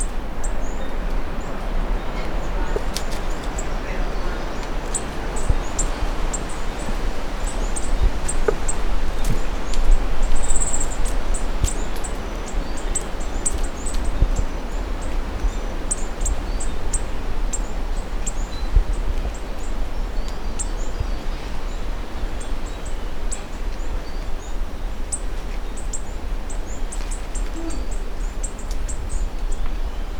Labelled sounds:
Grey-crowned Tetraka (Xanthomixis cinereiceps)
- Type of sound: call